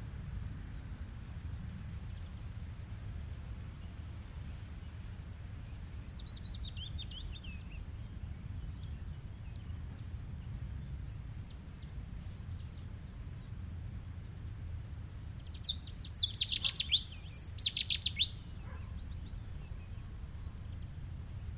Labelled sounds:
Cetti's Warbler (Cettia cetti)
- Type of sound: song